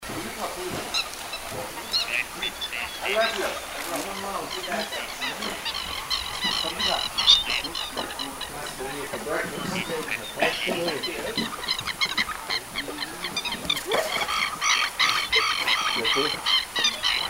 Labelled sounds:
Grey-headed Lapwing (Vanellus cinereus)
- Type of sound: call, flight call
- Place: Kaziranga National Park, Sohola Beel, Assam, India
- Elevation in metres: 70
- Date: 2012-11-25 08:30
- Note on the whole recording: Several birds seen in the muddy/grassy edges of the beel. These two were chasing each other around